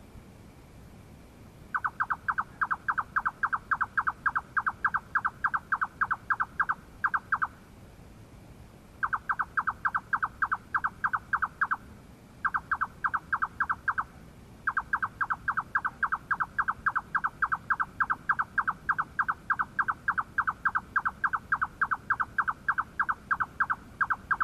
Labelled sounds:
Red-necked Nightjar (Caprimulgus ruficollis)